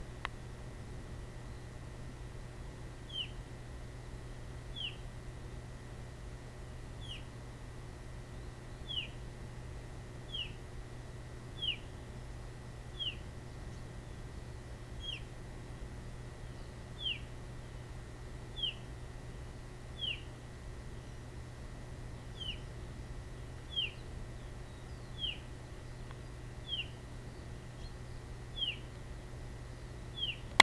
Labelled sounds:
Common Chaffinch (Fringilla coelebs)
- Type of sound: call
- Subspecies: solomkoi
- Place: Donske, Ukraine
- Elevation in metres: 280
- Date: 2019-04-13 18:00